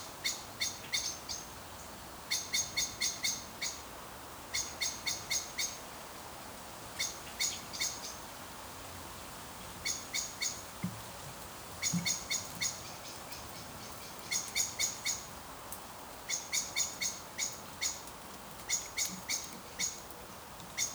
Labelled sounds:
Common Blackbird (Turdus merula)
- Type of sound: call